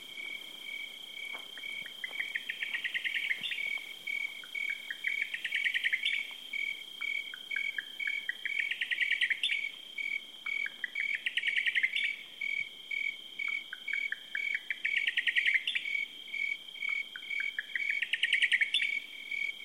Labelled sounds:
Buff-collared Nightjar (Antrostomus ridgwayi)
- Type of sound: song
- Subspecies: ridgwayi
- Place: Lower California Gulch, Santa Cruz County, Arizona, United States
- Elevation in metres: 1100
- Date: 2015-06-04 20:10
- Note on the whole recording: Natural song from bird at fairly close range (within 50 meters), slight echo due to canyon walls. At this point it had just gotten truly dark and the bird had only been singing for about 5 minutes, but this was its first long song bout of the night. After a few more bouts after this it grew quiet. Weather was overcast with off and on drizzle. Same individual as XC282213